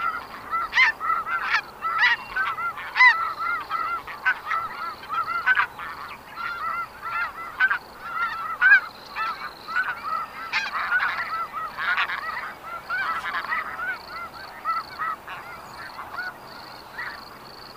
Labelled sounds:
Snow Goose (Anser caerulescens)
- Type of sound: call